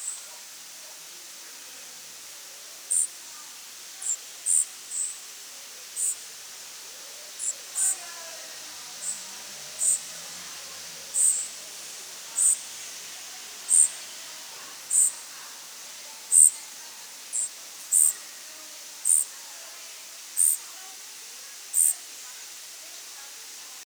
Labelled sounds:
Mediterranean Flycatcher (Muscicapa tyrrhenica)
- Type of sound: call